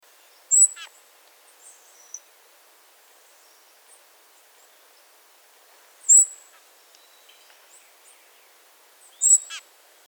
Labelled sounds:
Little Inca Finch (Incaspiza watkinsi)
- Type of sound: call
- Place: Bagua Chica, Amazonas, Peru
- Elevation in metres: 530
- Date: 2010-01-05 07:20
- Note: Different individual than XC 42313 and 42314